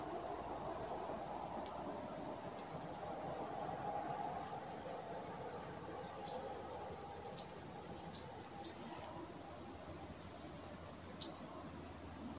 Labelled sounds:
Short-toed Treecreeper (Certhia brachydactyla)
- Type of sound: call
- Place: Darda, Općina Darda, Osječko-baranjska županija, Croatia
- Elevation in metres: 80
- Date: 2021-08-30 09:00